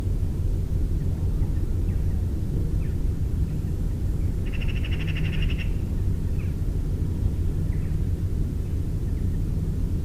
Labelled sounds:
Eurasian Magpie (Pica pica)
- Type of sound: call
- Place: 's-Gravenzande, Westland, Zuid-Holland, Netherlands
- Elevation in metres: 0
- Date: 2021-06-13 21:07